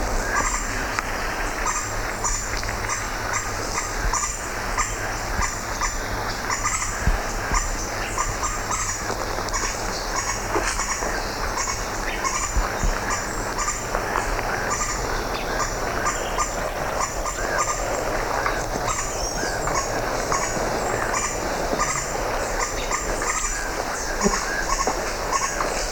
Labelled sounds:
Guayaquil Woodpecker (Campephilus gayaquilensis)
- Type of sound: call
- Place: Upper road, near Pinas, El Oro, Ecuador
- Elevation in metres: 1200
- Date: 1996-11-20